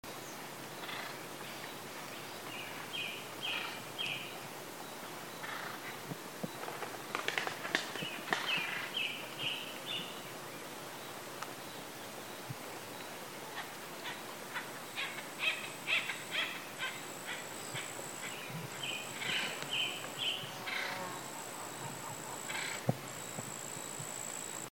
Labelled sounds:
Acorn Woodpecker (Melanerpes formicivorus)
- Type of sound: various
- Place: Cueva del Serpiente, Sierra Madre Occidental, Chihuahua, Mexico
- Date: 2006-07-17
- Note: calls, drums